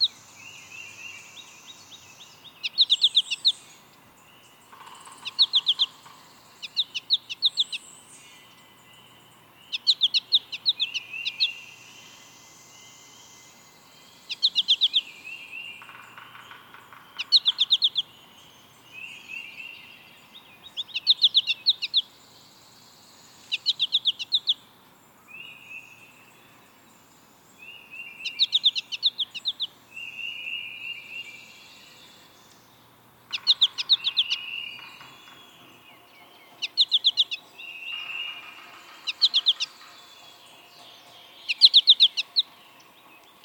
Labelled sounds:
American Goldfinch (Spinus tristis)
- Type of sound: song